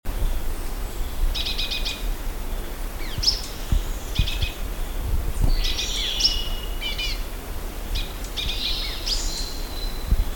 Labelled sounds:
Orange-bellied Euphonia (Euphonia xanthogaster)
- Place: SFF Otún Quimbaya, vereda La Suiza, Colombia
- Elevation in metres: 1950
- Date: 2001-07-04